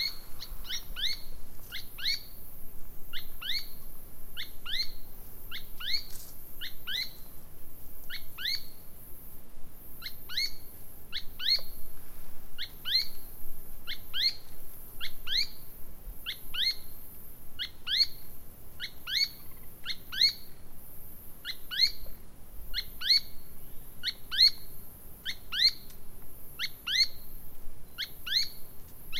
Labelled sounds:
Azara's Spinetail (Synallaxis azarae)
- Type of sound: song